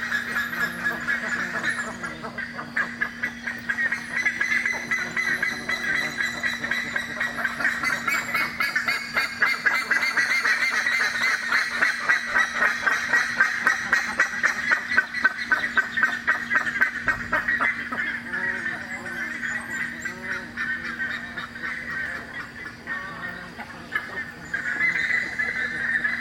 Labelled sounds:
Buff-necked Ibis (Theristicus caudatus)
- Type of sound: song